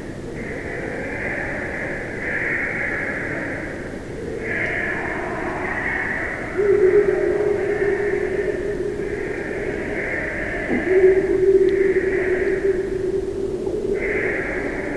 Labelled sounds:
Ural Owl (Strix uralensis)